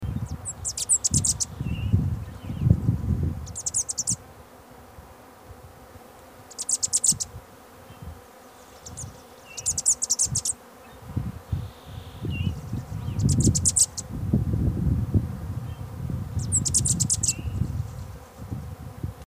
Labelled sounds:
Tamarugo Conebill (Conirostrum tamarugense)
- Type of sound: song
- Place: San Pedro de Atacama, Chile
- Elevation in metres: 2400
- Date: 2013-12-04 09:00